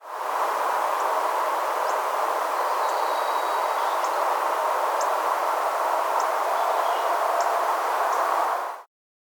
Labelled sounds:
Hawfinch (Coccothraustes coccothraustes)
- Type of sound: nocturnal flight call
- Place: Stockholm, Stockholm Municipality, Stockholms län, Sweden
- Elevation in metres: 30
- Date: 2020-05-14 04:00